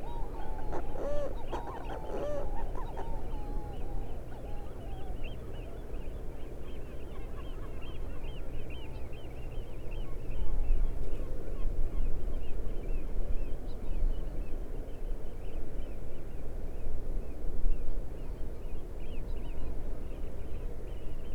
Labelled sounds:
Manx Shearwater (Puffinus puffinus)